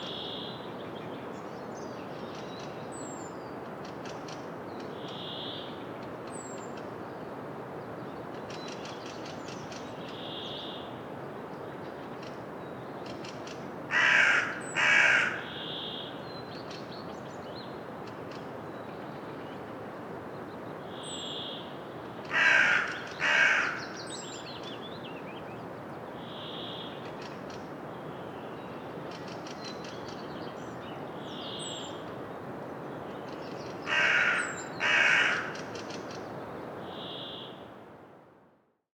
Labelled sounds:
Hooded Crow (Corvus cornix)
- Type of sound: call